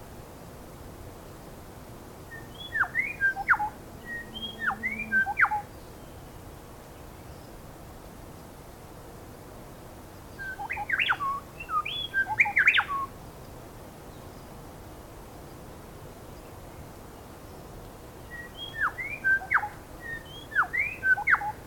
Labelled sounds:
Whiskered Wren (Pheugopedius mystacalis)